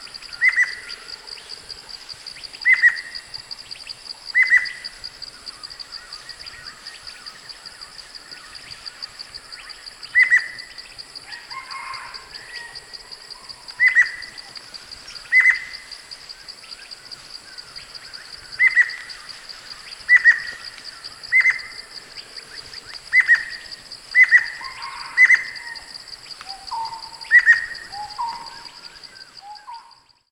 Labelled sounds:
Greater Necklaced Laughingthrush (Pterorhinus pectoralis)
- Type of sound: song